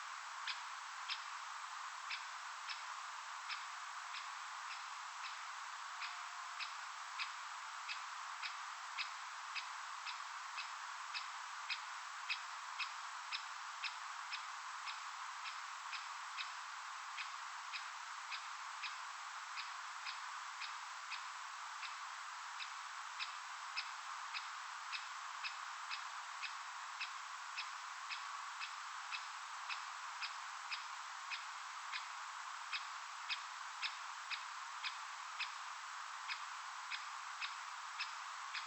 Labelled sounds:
Great Spotted Woodpecker (Dendrocopos major)
- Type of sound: call